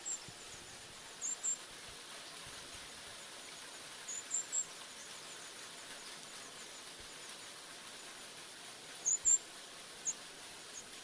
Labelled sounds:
Common Firecrest (Regulus ignicapilla)